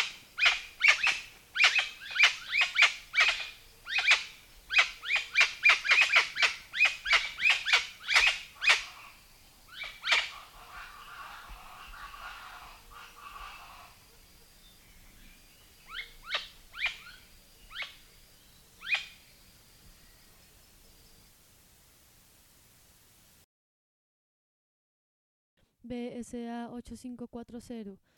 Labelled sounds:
Colombian Chachalaca (Ortalis columbiana)
- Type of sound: call